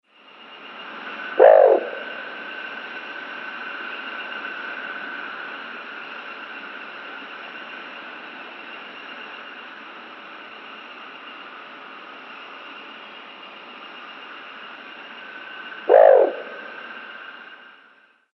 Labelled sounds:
Rusty-barred Owl (Strix hylophila)
- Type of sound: song
- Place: Muxfeldt, Alto Parana, Paraguay
- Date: 2001-10-27